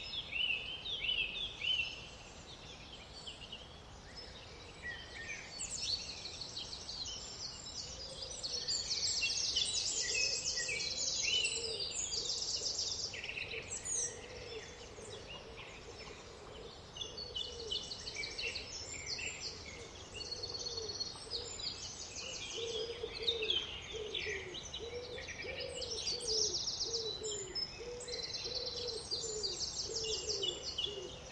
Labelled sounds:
Song Thrush (Turdus philomelos)
- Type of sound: song